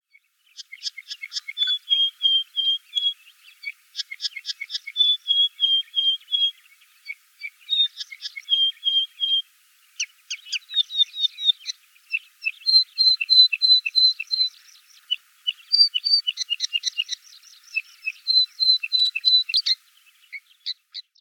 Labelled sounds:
Desert Cisticola (Cisticola aridulus)
- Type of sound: call
- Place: Emthanjeni Local Municipality, Bo-Karoo, Northern Cape, South Africa
- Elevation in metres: 1300
- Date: 2020-10-16 05:30
- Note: Mimmics quailfinch right at end of clip